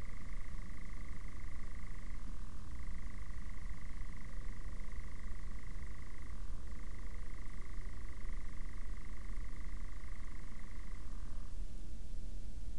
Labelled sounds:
European Nightjar (Caprimulgus europaeus)
- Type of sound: song